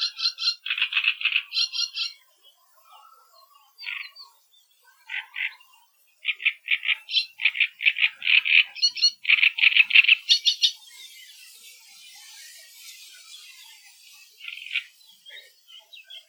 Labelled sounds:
Great Reed Warbler (Acrocephalus arundinaceus)
- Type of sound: song